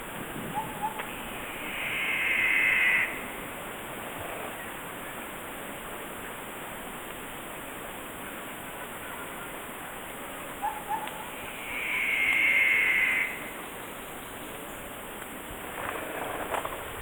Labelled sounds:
Black-fronted Bushshrike (Chlorophoneus nigrifrons)
- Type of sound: song
- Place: Nyamigado camp (and day trips from here), Mafwemiro forest, Mpwapwa, Dodoma Region, Tanzania
- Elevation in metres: 1990
- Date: 2019-06-15 08:37